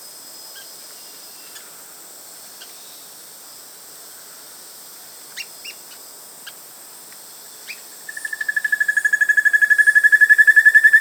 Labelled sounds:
Black-headed Antthrush (Formicarius nigricapillus)
- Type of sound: song